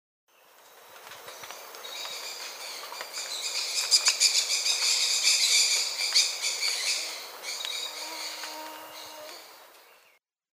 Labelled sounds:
Maroon-tailed Parakeet (Pyrrhura melanura)
- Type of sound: alarm call
- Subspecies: pacifica
- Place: Esmeraldas: Río Negro Chico, S of Alto Tambo, Ecuador
- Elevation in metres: 1150
- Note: Moore et al. 2013: Bird Sounds of Ecuador DVD Small flock in fast flight